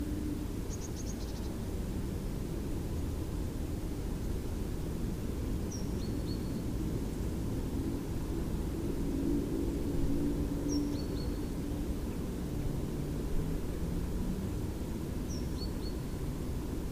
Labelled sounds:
Great Tit (Parus major)
- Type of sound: call
- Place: Roosendaal, Roosendaal, Noord-Brabant, Netherlands
- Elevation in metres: 10
- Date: 2020-09-30 18:39